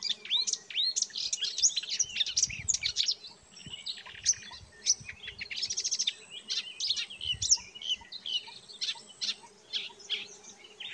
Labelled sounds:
Marsh Warbler (Acrocephalus palustris)